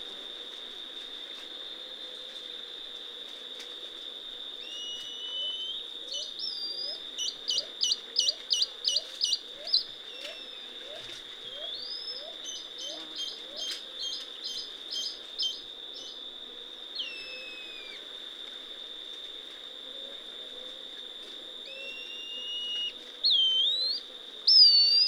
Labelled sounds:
Rusty-margined Flycatcher (Myiozetetes cayanensis)
- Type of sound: song